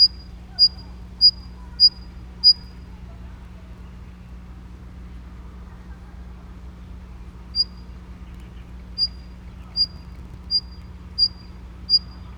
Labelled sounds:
Daurian Redstart (Phoenicurus auroreus)
- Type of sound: call